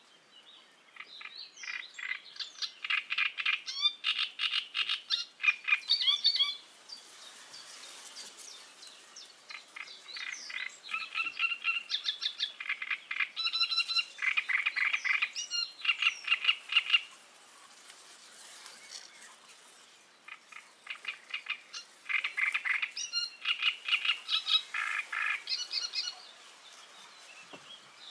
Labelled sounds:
Great Reed Warbler (Acrocephalus arundinaceus)
- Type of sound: song
- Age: adult
- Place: Poleski NP, Gmina Urszulin, Włodawa County, Lublin Voivodeship, Poland
- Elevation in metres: 170
- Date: 2023-05-24 10:30
- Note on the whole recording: bank of the lake, dense, high reeds; windy